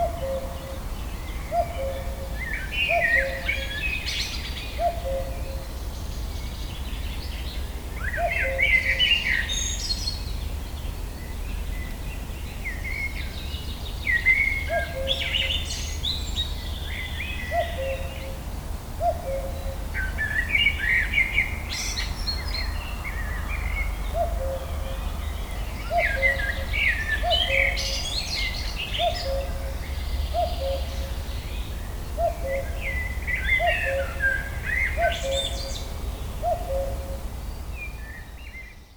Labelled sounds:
Common Cuckoo (Cuculus canorus)
- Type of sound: song